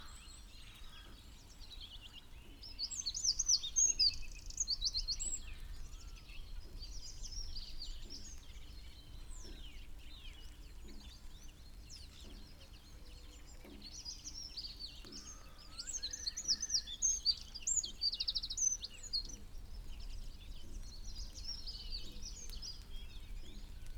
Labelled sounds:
Eurasian Wren (Troglodytes troglodytes)
- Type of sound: song
- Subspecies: troglodytes
- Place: Ryedale District, (near Helperthorpe), North Yorkshire, England, United Kingdom
- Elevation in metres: 80
- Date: 2010-02-23 07:02